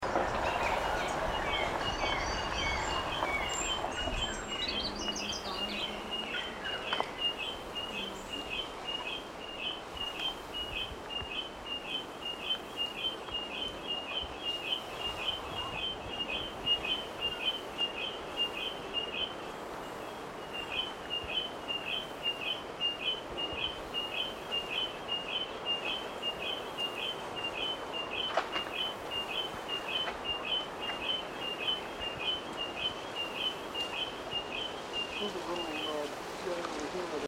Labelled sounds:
Mountain Mouse-warbler (Origma robusta)
- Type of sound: song
- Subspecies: robusta
- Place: "Ambua Lodge" area, Southern Highlands Province, Papua New Guinea
- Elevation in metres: 2740
- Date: 1996-08-13
- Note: Reference: NG5: 28:40-29:30